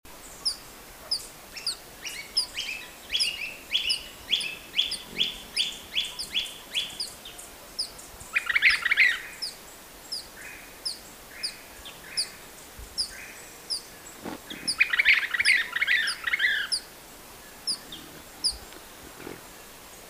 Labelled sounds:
Stripe-breasted Starthroat (Heliomaster squamosus)
- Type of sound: canto
- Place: Reservas legais/Brandão, Cuite-PB, Paraíba, Brazil
- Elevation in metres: 450
- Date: 2014-05-01 05:15